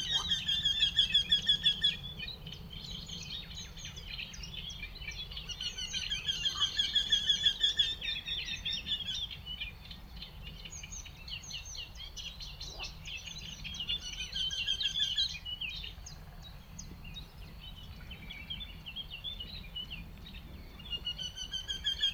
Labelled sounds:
Eurasian Wryneck (Jynx torquilla)